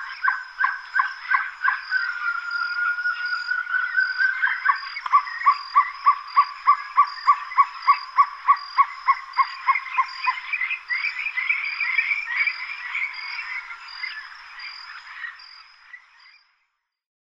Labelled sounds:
Two-banded Puffbird (Hypnelus bicinctus)
- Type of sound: song